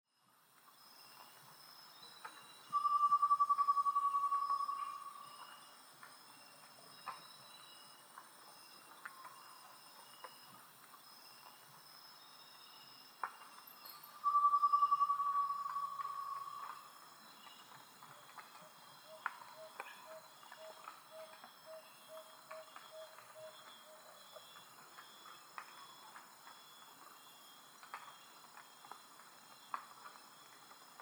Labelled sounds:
Amazonian Pygmy Owl (Glaucidium hardyi)
- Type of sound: song
- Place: ARCC, Madre de Dios, Peru
- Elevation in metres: 240
- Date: 2013-02-24 05:08